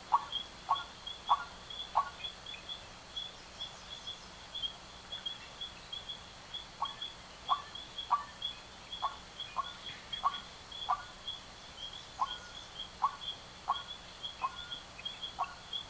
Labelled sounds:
Cauca Guan (Penelope perspicax)